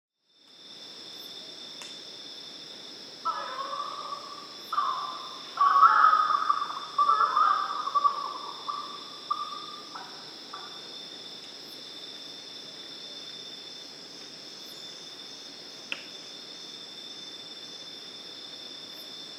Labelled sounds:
Orange-footed Scrubfowl (Megapodius reinwardt)
- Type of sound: song
- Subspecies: castanonotus
- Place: Wooroonooran, Tablelands Regional, Queensland, Australia
- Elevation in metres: 700
- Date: 2020-01-18 04:30